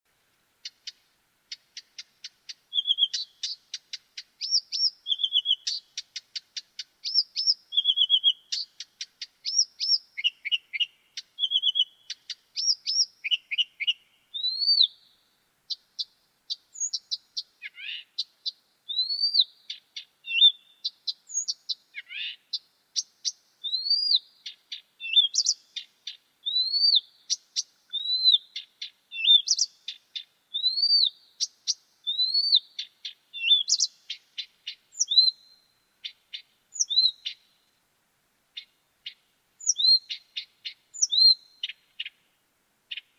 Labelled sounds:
Blyth's Reed Warbler (Acrocephalus dumetorum)
- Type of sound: song
- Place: Librobäckens mynning, Uppsala, Sweden
- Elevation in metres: 50
- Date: 2011-06-21 00:10